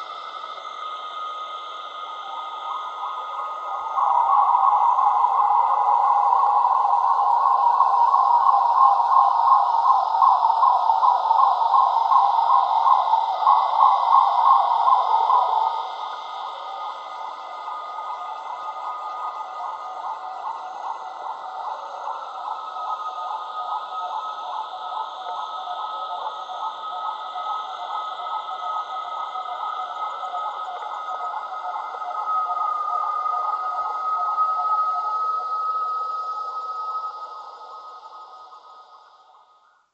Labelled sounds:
Spot-winged Wood Quail (Odontophorus capueira)
- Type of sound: song